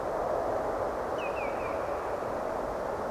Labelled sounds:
Common Greenshank (Tringa nebularia)
- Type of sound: nocturnal flight call
- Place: Forêt de Sénart (near Draveil), Essonne, Île-de-France, France
- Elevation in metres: 90
- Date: 2021-04-13 03:51